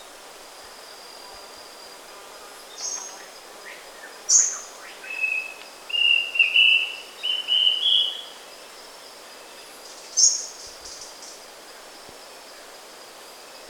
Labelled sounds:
Brush Cuckoo (Cacomantis variolosus)
- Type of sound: song